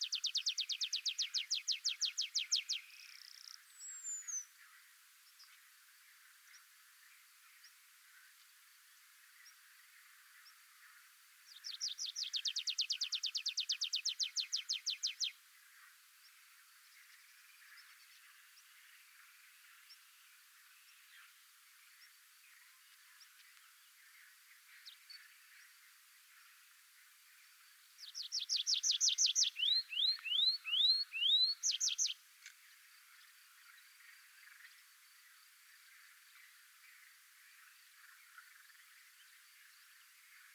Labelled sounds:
Tree Pipit (Anthus trivialis)
- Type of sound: song